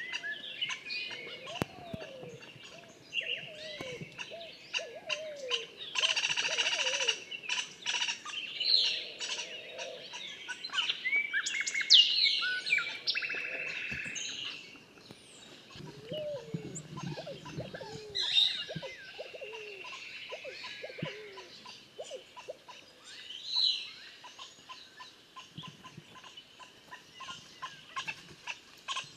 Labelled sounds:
Pale-billed Woodpecker (Campephilus guatemalensis)
- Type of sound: call